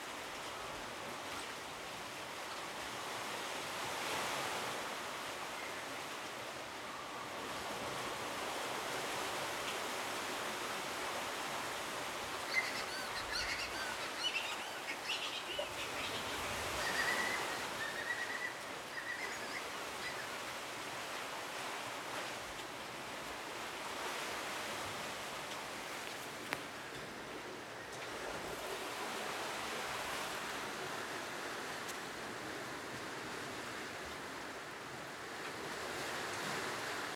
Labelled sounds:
Barolo Shearwater (Puffinus baroli)
- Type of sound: song
- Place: Playa Santiago, Santa Cruz de Tenerife, Canary Islands, Spain
- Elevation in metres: 0
- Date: 2023-01-30 05:00